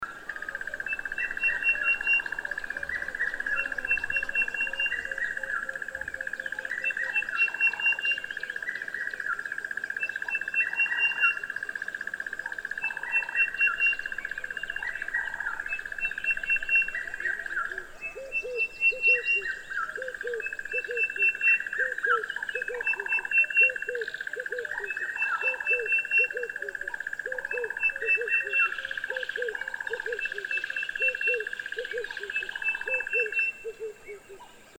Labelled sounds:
Crested Barbet (Trachyphonus vaillantii)
- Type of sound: call
- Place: Mmabolela Reserve, Limpopo, South Africa
- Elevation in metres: 750
- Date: 2014-11-26 07:00
- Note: Recorded in some gallery forest near the Limpopo River, surrounded by a large dry rocky river bed. Recording amplified significantly